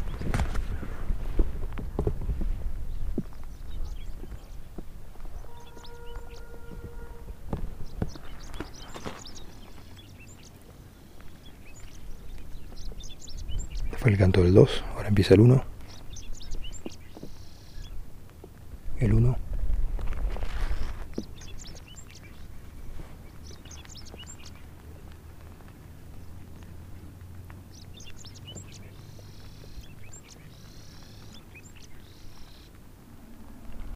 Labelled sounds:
Hellmayr's Pipit (Anthus hellmayri)
- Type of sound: song